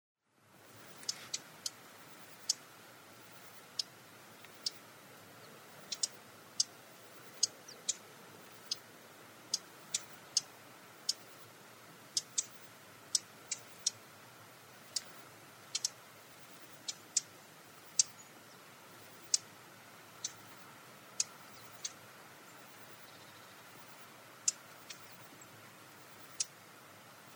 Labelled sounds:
Lesser Whitethroat (Curruca curruca)
- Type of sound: call
- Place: Hoburgen, Gotland, Sweden
- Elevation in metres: 0
- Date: 2011-08-25 06:00